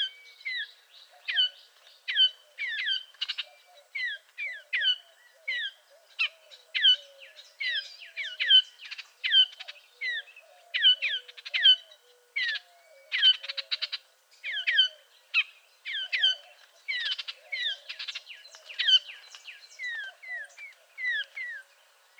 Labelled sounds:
Bullock's Oriole (Icterus bullockii)
- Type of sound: call